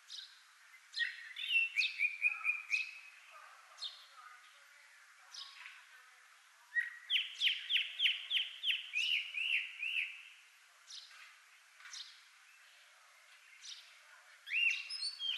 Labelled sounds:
Eurasian Tree Sparrow (Passer montanus)